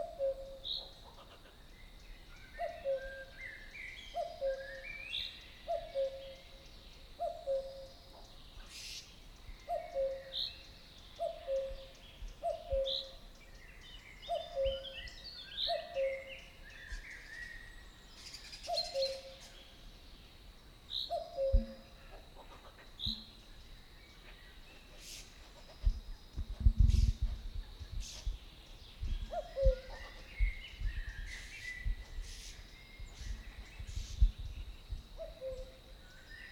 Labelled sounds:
Common Cuckoo (Cuculus canorus)
- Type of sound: song